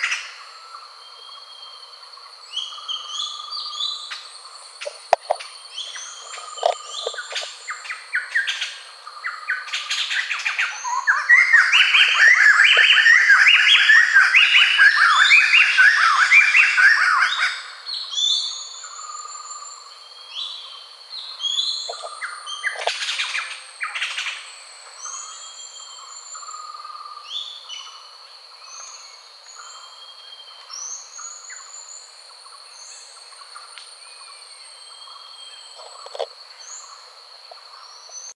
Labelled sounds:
Black-hooded Laughingthrush (Garrulax milleti)